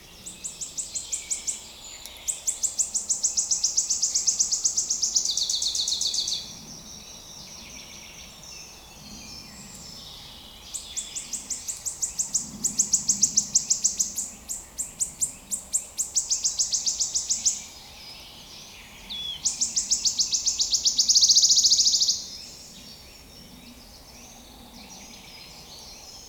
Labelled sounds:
Wood Warbler (Phylloscopus sibilatrix)